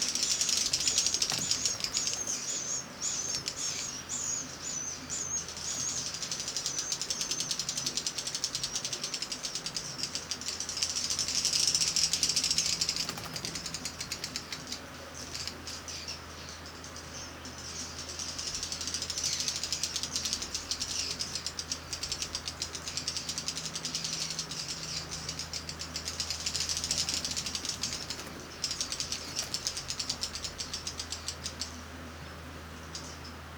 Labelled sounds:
Mascarene Swiftlet (Aerodramus francicus)
- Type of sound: call